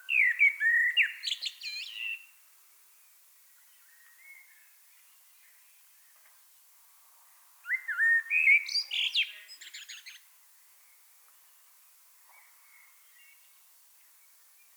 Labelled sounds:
Common Blackbird (Turdus merula)
- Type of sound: song